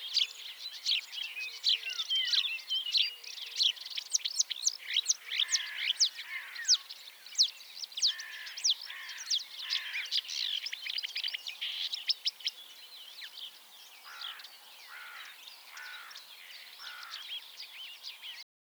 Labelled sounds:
Marsh Warbler (Acrocephalus palustris)